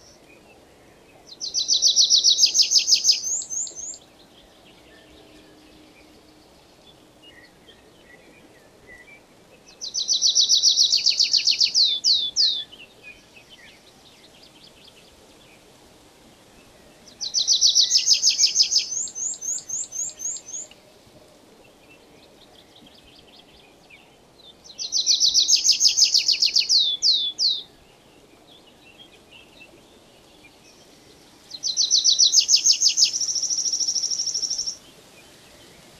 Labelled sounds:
Tree Pipit (Anthus trivialis)
- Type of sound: song